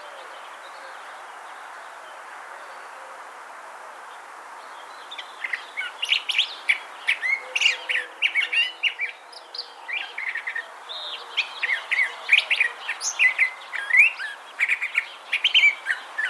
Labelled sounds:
Curve-billed Thrasher (Toxostoma curvirostre)
- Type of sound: song